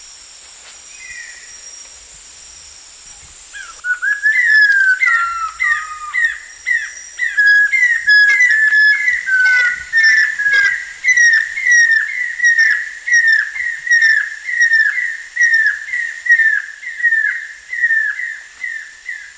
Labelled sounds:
Black-throated Wren-Babbler (Turdinus atrigularis)
- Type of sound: call, song
- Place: Tabin Wildlife Preserve, Lahad Datu, Sabah, Malaysia
- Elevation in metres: 280
- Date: 2013-08-24 07:00
- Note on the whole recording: Long series from this pair. Heard from the main jeep track but followed into the forest. Needed to turn down the gain for the first few recordings as they got blown out